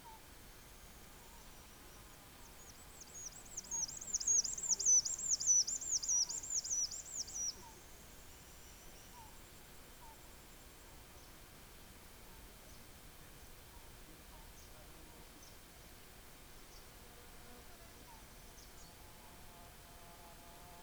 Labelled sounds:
Indochinese Bush Lark (Mirafra erythrocephala)
- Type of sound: song